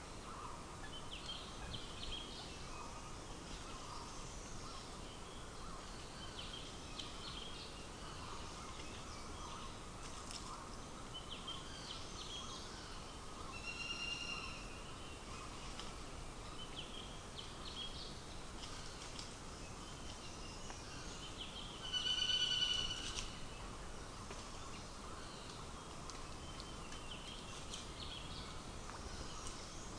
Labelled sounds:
Rufous Woodpecker (Micropternus brachyurus)
- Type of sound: alarm call
- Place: Wangdue Phodrang, Bhutan
- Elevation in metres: 1300
- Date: 2017-04-28 10:30
- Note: This recording came from a Static-Sensor placed at a site near Ada Lake, Lomtshokha, Tsirang, Bhutan (precise co-ords currently unavailable) Not Filtered A woodpecker, but maybe too fast for Grey-headed? Rufous Woodpecker